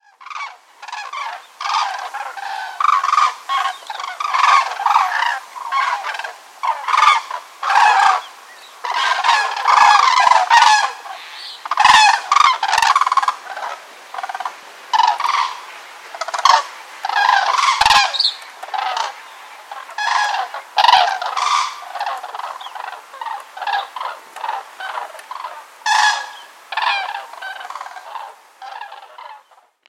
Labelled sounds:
Common Crane (Grus grus)
- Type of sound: flight call
- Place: Diepholz (near Drebber), Niedersachsen, Germany
- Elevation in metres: 0
- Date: 2016-11-06 14:50
- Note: Adults with young animals flying overhead